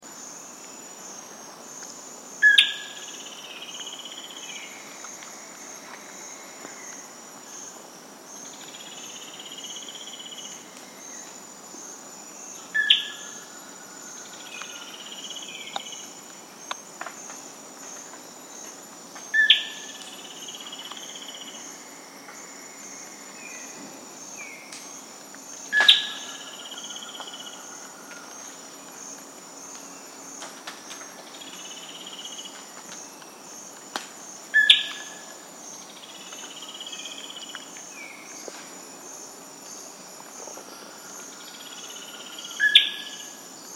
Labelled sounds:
Riverside Wren (Cantorchilus semibadius)
- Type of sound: call, song
- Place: Golfito, Puntarenas, Costa Rica
- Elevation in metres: 70
- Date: 2012-08-16 15:00
- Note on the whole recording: first call, than song